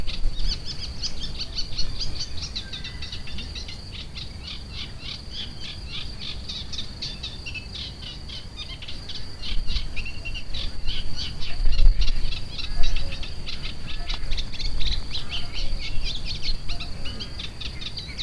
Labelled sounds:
Eurasian Reed Warbler (Acrocephalus scirpaceus)
- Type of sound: song
- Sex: male
- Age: adult
- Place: Kővágóörs, Tapolca District, Veszprém, Hungary
- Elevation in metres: 140
- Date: 2019-05-01 06:00